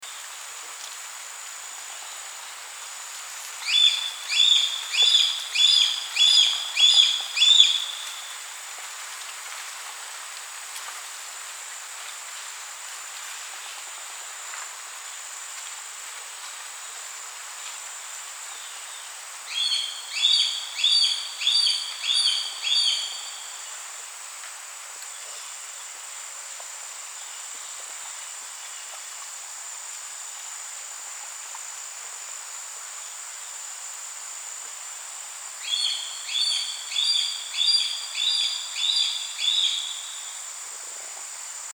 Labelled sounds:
Variable Goshawk (Accipiter hiogaster)
- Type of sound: call
- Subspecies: griseogularis
- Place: north of Weda Resort, Central Halmahera, North Maluku (approx location), Indonesia
- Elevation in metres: 120
- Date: 2017-08-16 15:39